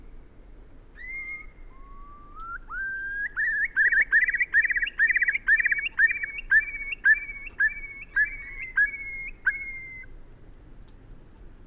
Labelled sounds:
Eurasian Curlew (Numenius arquata)
- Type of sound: call, song
- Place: Dervaig, Argyll and Bute, Scotland, United Kingdom
- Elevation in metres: 0
- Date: 2013-04-14 03:53
- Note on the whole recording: Curlew song and calls ... not filtered ... parabolic ... rain and wind ... rather a lot of space between the notes